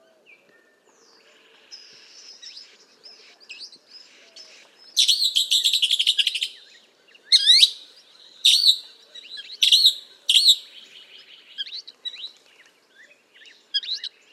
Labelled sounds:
Thick-billed Kingbird (Tyrannus crassirostris)
- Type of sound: call